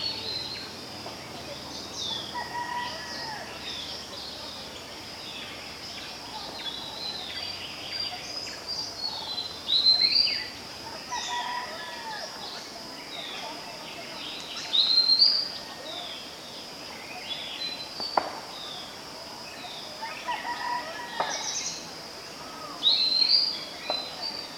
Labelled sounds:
Grey-headed Canary-flycatcher (Culicicapa ceylonensis)
- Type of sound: full song